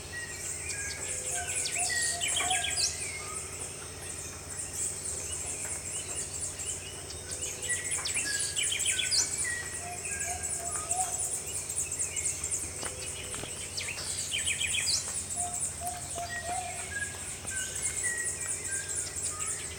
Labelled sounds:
Black-cheeked Ant Tanager (Habia atrimaxillaris)
- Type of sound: song
- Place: Esquinas Lodge, Costa Rica
- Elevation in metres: 110
- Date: 2017-02-23 06:00